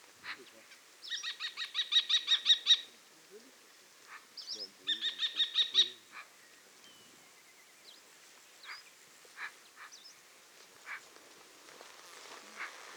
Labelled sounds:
Common Kestrel (Falco tinnunculus)
- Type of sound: call
- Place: Urdgol, Chandmani, Khovd, Mongolia
- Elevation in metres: 1700
- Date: 2022-08-30 09:00